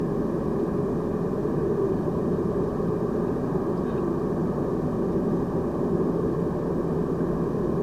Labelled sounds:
Common Snipe (Gallinago gallinago)
- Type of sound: nocturnal flight call
- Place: Bünde, Nordrhein - Westfalen, Germany
- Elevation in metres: 78
- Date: 2024-03-22 01:00
- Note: From a NocMig recording, no modifications made